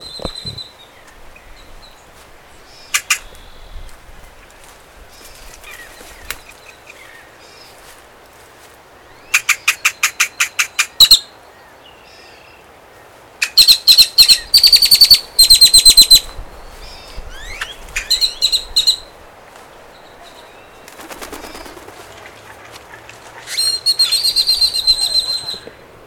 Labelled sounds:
Great-tailed Grackle (Quiscalus mexicanus)
- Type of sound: call
- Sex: male
- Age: adult
- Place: South Padre Island Convention Center, United States
- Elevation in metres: 0
- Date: 2023-04-21 13:00
- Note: Recorded with my ZOOM H5 Handy Recorder and High Pass Filter applied with Audacity Two birds, the firs bird is calling and 00:05:41 we can hear the bird jumping to the next branch. At 00:09 we can hear the 2nd bird the bird takes off with wingflaps at 00:21